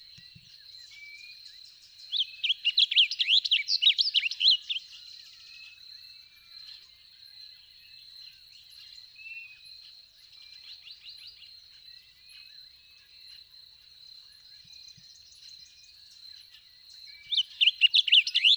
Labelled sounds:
Blue Grosbeak (Passerina caerulea)
- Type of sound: dawn song, song
- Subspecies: eurhyncha
- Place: San Pablo Etla, San Pablo Etla, Oaxaca, Mexico
- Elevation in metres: 2300
- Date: 2023-07-01 05:22
- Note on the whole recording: at night